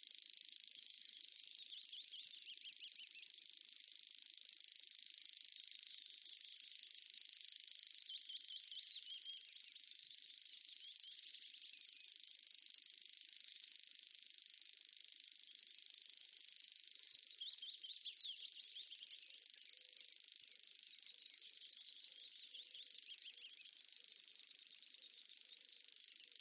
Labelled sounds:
Common Grasshopper Warbler (Locustella naevia)
- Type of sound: song